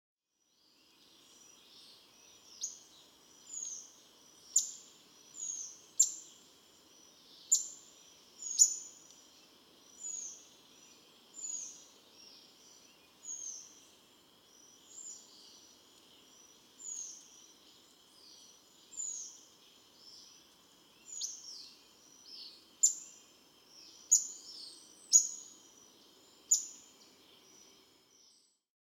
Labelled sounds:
Yellow-olive Flatbill (Tolmomyias sulphurescens)
- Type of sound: song
- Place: Metropolitan Park, Panama city, Panama
- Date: 2015-02-24 6:00